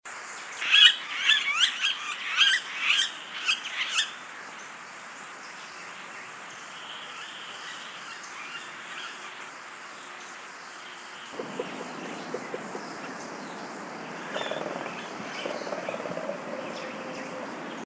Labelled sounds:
Yellow-fronted Woodpecker (Melanerpes flavifrons)
- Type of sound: call, drumming
- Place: Rio Gomes, Sertão de Barra do Una, São Sebastião, São Paulo, Brazil
- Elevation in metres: 250
- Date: 2016-12-15 9:10
- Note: DCB 732-2B, calls in display by a male and three birds with female plumage